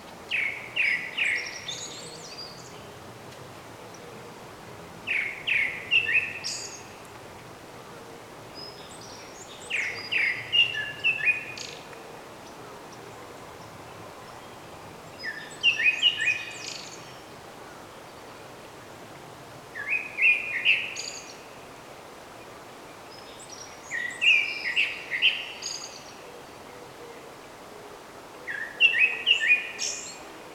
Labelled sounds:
Grey-backed Thrush (Turdus hortulorum)
- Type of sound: song